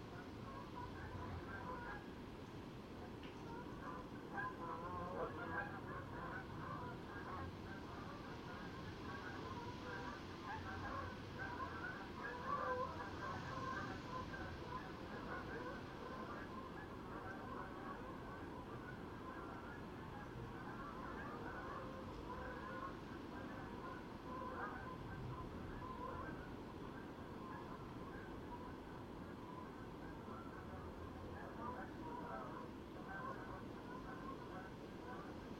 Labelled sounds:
Canada Goose (Branta canadensis)
- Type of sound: nocturnal flight call